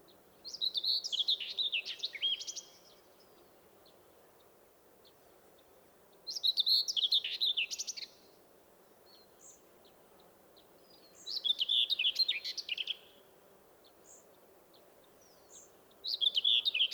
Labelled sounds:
Common Whitethroat (Curruca communis)
- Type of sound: song